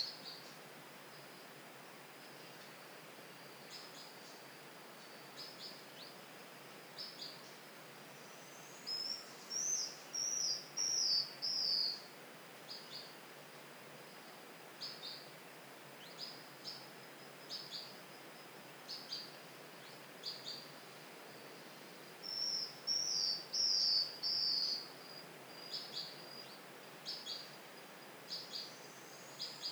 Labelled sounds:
Scaled Antbird (Drymophila squamata)